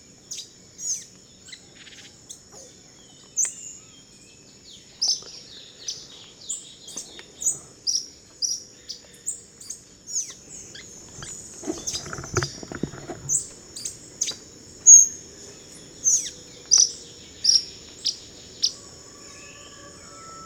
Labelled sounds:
Scaly-breasted Hummingbird (Phaeochroa cuvierii)
- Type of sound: song